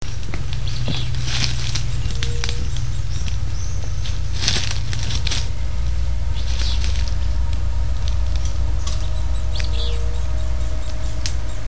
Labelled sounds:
Pale-breasted Spinetail (Synallaxis albescens)
- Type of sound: song
- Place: Cesar, Aguachica, Corpocesar HQ, 08°19’N; 73°38’W, Colombia
- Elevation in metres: 200